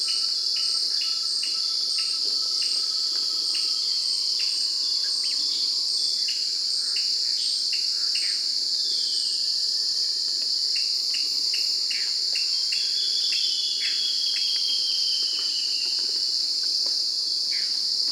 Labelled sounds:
Snethlage's Tody-Tyrant (Hemitriccus minor)
- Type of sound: call